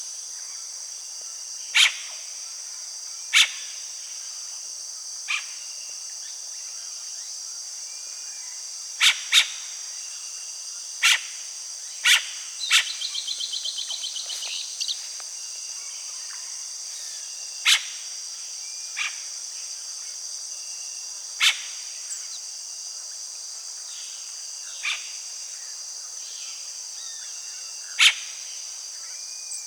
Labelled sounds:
Yellow-rumped Cacique (Cacicus cela)
- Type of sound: call
- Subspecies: cela
- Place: Sani Lodge, Sucumbíos, Ecuador
- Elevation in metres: 240
- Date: 2019-06-09 17:30